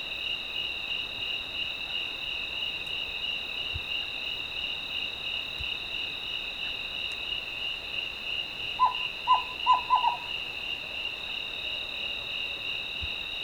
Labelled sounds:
Western Screech Owl (Megascops kennicottii)
- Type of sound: song